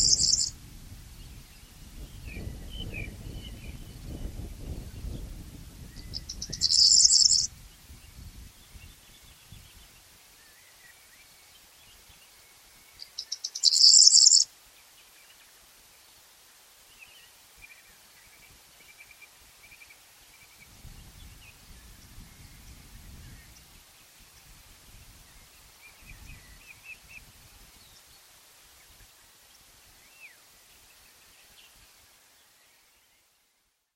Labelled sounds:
Corn Bunting (Emberiza calandra)
- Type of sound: song